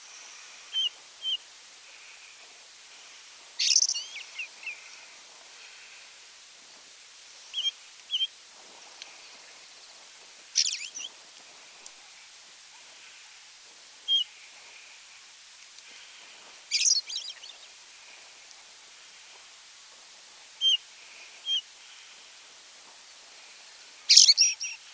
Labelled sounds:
Ring Ouzel (Turdus torquatus)
- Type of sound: song
- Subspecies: torquatus
- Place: Hambleton District (near Chop Gate), North Yorkshire, England, United Kingdom
- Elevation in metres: 380
- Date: 2017-04-23 06:30